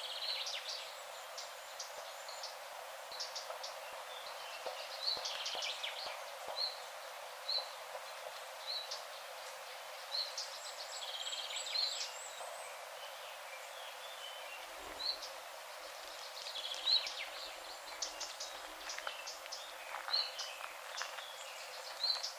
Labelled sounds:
Common Redstart (Phoenicurus phoenicurus)
- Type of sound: call